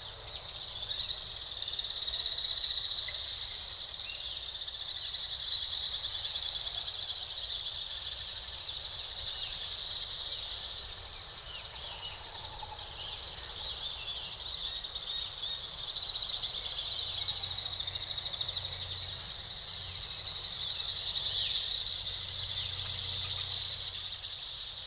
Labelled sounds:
Alpine Swift (Tachymarptis melba)